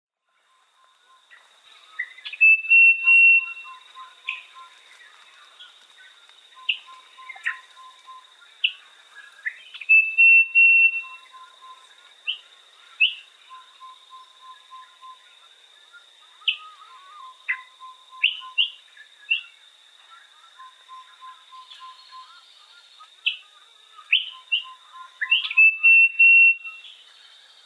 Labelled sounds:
Scaly-breasted Illadopsis (Illadopsis albipectus)
- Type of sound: call, song
- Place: Bigodi Swamp, southeast of Kibale NP, Bunyoro, Uganda
- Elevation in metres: 1200
- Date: 2015-03-06 07:00
- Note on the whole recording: Two individuals moving in the understorey. Habitat: secondary evergreen forest, swamp, garden